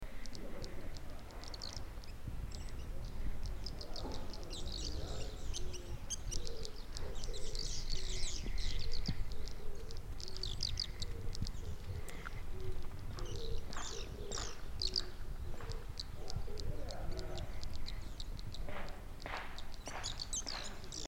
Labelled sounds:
Himalayan Swiftlet (Aerodramus brevirostris)
- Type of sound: call
- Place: Bhulkan, Chamoli, Uttarakhand, India
- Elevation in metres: 2900
- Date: 2015-04-12 16:00